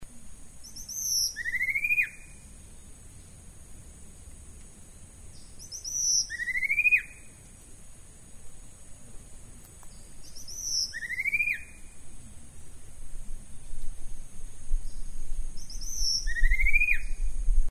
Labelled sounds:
White-breasted Wood Wren (Henicorhina leucosticta)
- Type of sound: call
- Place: Potes, Bahia Solano, Choco, Colombia
- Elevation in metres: 30
- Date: 2011-05-19 13:00
- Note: couple vocalizing naturally